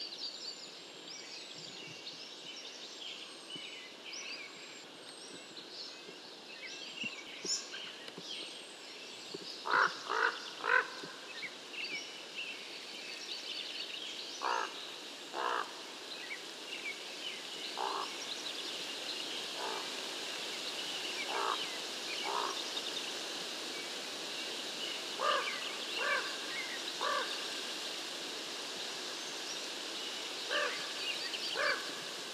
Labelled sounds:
Northern Raven (Corvus corax)
- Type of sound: call